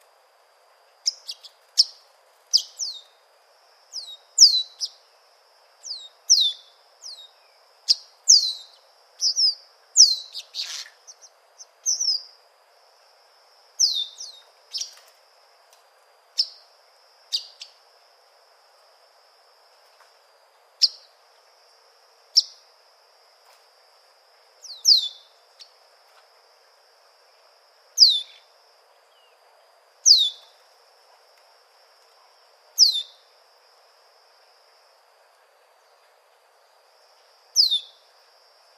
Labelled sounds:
Blue-and-white Swallow (Pygochelidon cyanoleuca)
- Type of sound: flight call
- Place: Hotel do Ype, Itatiaia NP, Rio de Janeiro state, Brazil
- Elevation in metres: 1100
- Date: 2016-08-28 17:30